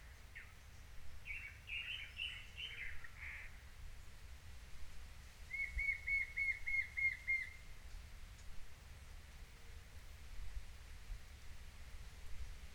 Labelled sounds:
White-shouldered Fire-eye (Pyriglena leucoptera)
- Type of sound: song